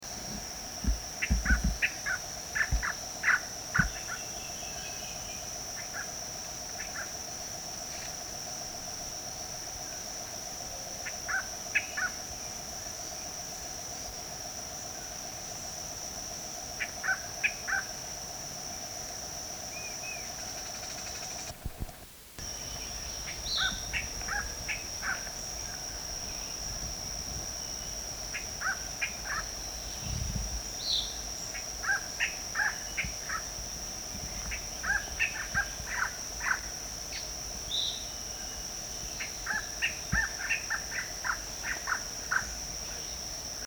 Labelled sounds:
Jet Antbird (Cercomacra nigricans)
- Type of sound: song
- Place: Colombia Department of Magdalena; Parque Nacional Natural Tayrona, Colombia